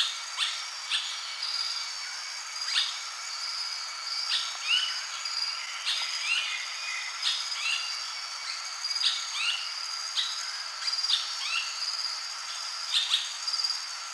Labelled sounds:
Pernambuco Foliage-gleaner (Automolus lammi)